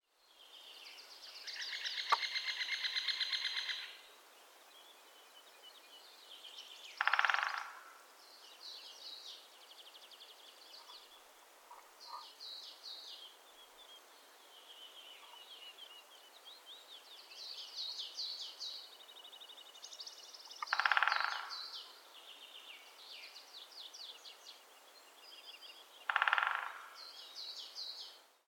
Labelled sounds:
Great Spotted Woodpecker (Dendrocopos major)
- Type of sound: call, drumming
- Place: Sobibór Forest, Włodawa, włodawski, lubelskie, Poland
- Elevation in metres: 170
- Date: 2022-04-28 10:30
- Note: pine forest with bogs around